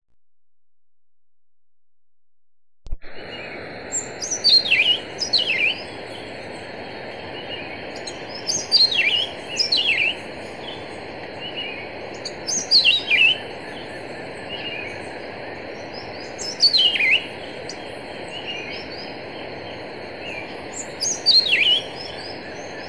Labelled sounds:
Buff-throated Saltator (Saltator maximus)
- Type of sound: song
- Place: Distrito Metropolitano de Quito, Pichincha, Ecuador
- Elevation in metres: 1300
- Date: 2013-01-19 07:30